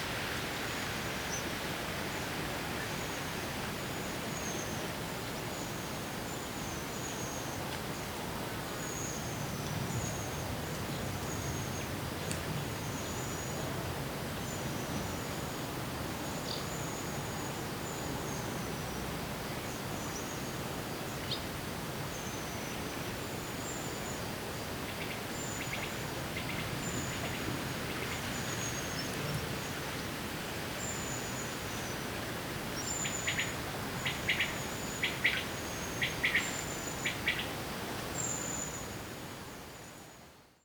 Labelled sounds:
Common Quail (Coturnix coturnix)
- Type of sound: song